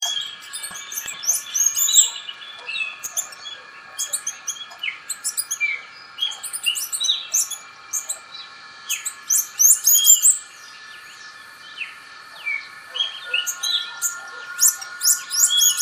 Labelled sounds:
Crowned Slaty Flycatcher (Griseotyrannus aurantioatrocristatus)
- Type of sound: song
- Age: adult
- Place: Reserva do Setor Sítio de Recreio Caraíbas-Goiânia, Goiás, Brazil
- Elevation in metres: 750
- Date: 2020-10-16 5:35